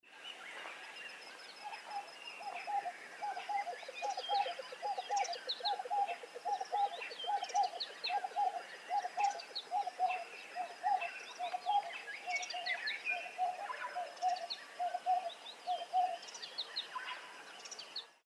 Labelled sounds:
Vinaceous Dove (Streptopelia vinacea)
- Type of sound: song
- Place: Bugungu Airstrip, Murchinson Falls National Park, Uganda
- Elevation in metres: 750
- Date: 2015-03-12 07:21